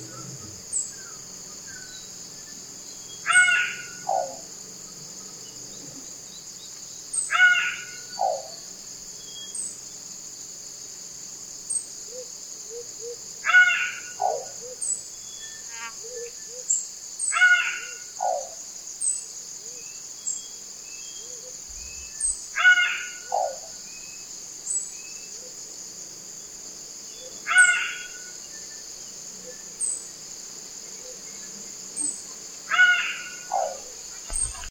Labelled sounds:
Flores Crow (Corvus florensis)
- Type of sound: call